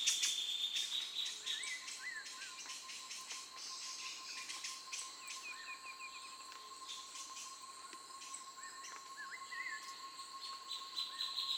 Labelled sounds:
Lesser Woodcreeper (Xiphorhynchus fuscus)